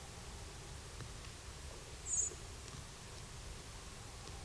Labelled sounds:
Common Blackbird (Turdus merula)
- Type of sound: nocturnal flight call
- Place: Tjele, Viborg Municipality, Central Denmark Region, Denmark
- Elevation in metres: 10
- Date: 2022-11-13 05:30